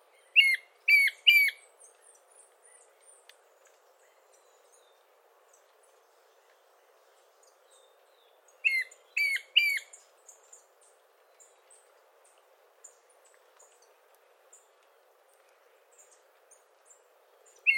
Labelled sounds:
Cundinamarca Antpitta (Grallaria kaestneri)
- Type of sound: song